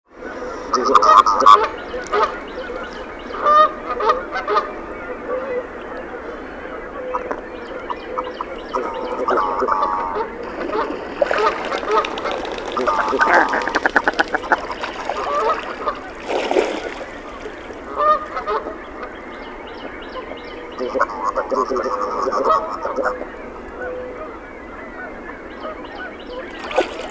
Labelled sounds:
Common Merganser (Mergus merganser)
- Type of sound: call
- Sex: female, male
- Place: Upper Hanover (near Pennsburg), Montgomery, Pennsylvania, United States
- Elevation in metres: 90
- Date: 2014-03-29 07:38